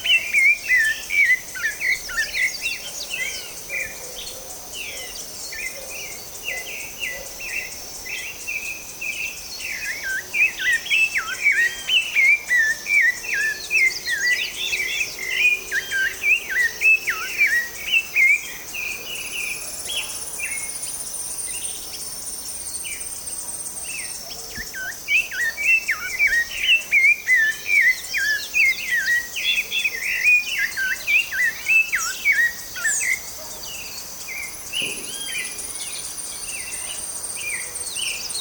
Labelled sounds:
Rufous-bellied Thrush (Turdus rufiventris)
- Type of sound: song